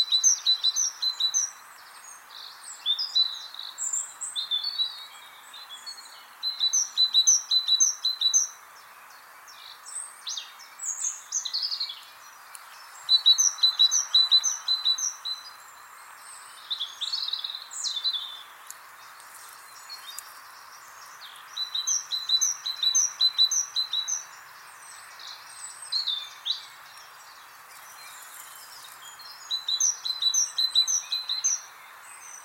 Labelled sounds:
Great Tit (Parus major)
- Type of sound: song